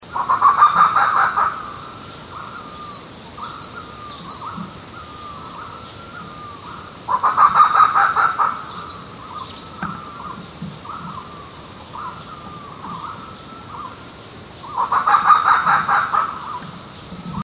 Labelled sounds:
Grey Peacock-Pheasant (Polyplectron bicalcaratum)
- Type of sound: call
- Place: Pang Ta Wai, Pang Sila Thong District, Kamphaeng Phet(Chong-Yen), Thailand
- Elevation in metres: 1340
- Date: 2014-02-13 17:00